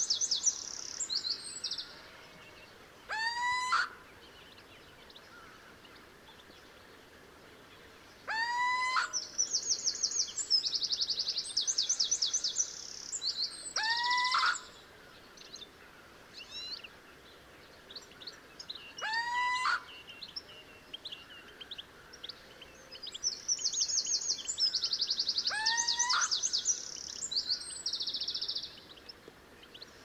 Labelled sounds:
Little Owl (Athene noctua)